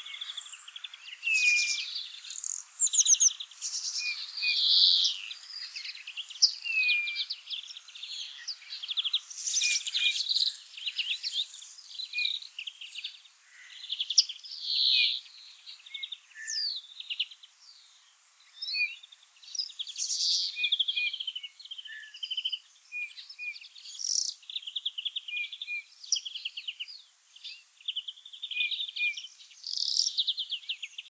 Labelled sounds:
Eurasian Bullfinch (Pyrrhula pyrrhula)
- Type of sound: song